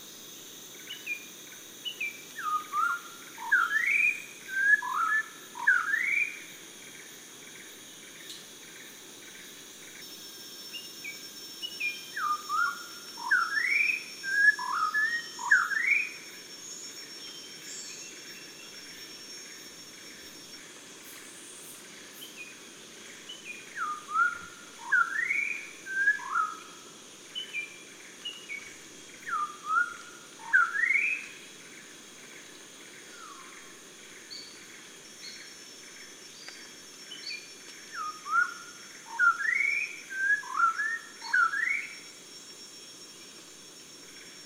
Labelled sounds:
White-crowned Shama (Copsychus stricklandii)
- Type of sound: song
- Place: Danum Valley Field Centre, Danum Valley, Sabah, Borneo, Malaysia
- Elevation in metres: 160
- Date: 2019-06-30 17:00